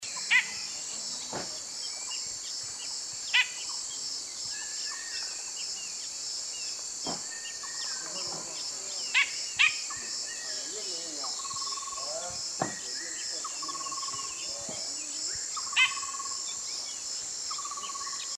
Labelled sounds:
White-throated Bulbul (Alophoixus flaveolus)
- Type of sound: call
- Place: Nabang, Old Banyan Tree, Yunnan Sheng, China
- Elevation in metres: 1100
- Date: 2008-05-29 11:35